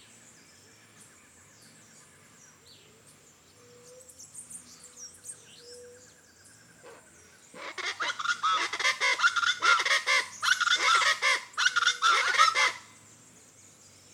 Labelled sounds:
Rufous-vented Chachalaca (Ortalis ruficauda)
- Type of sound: call